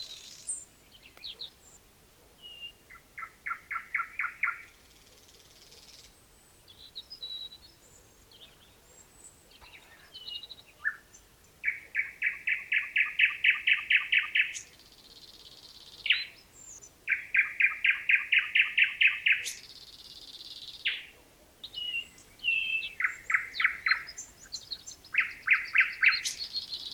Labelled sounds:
Thrush Nightingale (Luscinia luscinia)
- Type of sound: song